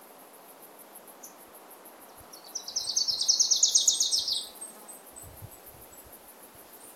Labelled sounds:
Grace's Warbler (Setophaga graciae)
- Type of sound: song
- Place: Fince de Santa Theresa del Mogoton, Nueva Segovia, Nicaragua
- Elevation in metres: 1500
- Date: 2021-05-07 13:00